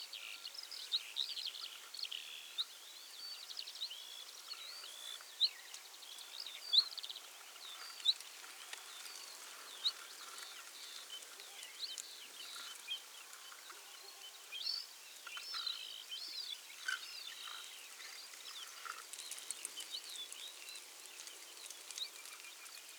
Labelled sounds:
Bluethroat (Luscinia svecica)
- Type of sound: alarm call, call, song
- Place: Les Fosses, Deux-Sèvres, Nouvelle-Aquitaine, France
- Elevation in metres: 60
- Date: 2019-05-05 09:00